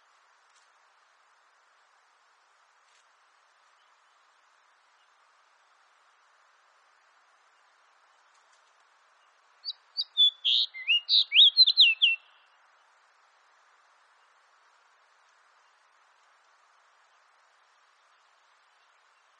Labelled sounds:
Red Fox Sparrow (Passerella iliaca)
- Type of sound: song